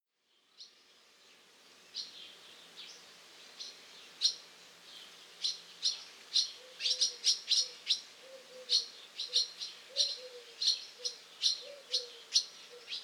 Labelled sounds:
Barn Swallow (Hirundo rustica)
- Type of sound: call, flight call
- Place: Pusztaeldorado (near Tiszagyenda), Tiszafüred District, Jász-Nagykun-Szolnok, Hungary
- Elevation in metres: 80
- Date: 2021-07-16 10:33